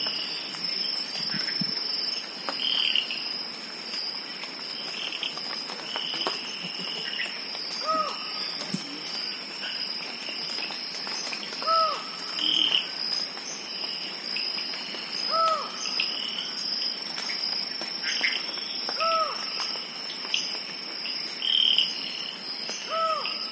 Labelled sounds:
Collared Forest Falcon (Micrastur semitorquatus)
- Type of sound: song